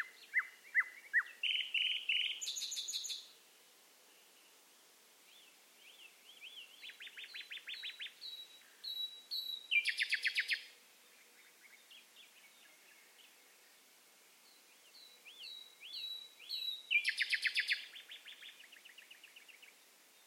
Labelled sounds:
Common Nightingale (Luscinia megarhynchos)
- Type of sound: song